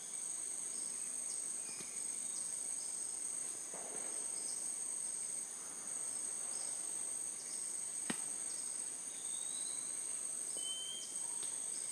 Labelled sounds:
Crested Eagle (Morphnus guianensis)
- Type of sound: call